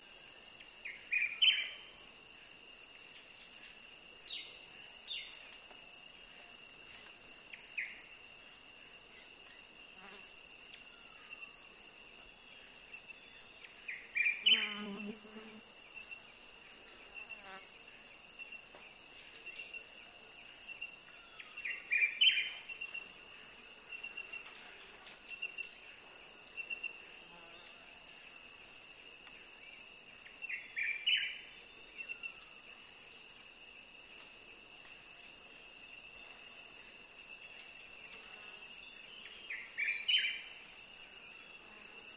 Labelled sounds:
Red-tailed Greenbul (Criniger calurus)
- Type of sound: song
- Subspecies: verreauxi
- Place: Parc National de la Forêt de Taï, Ivory Coast
- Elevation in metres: 130
- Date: 2017-01-15 17:00